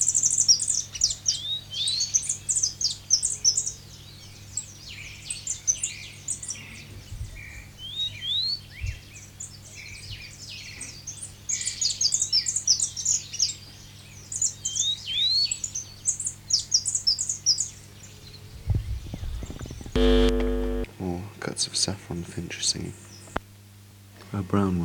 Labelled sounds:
Saffron Finch (Sicalis flaveola)
- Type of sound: song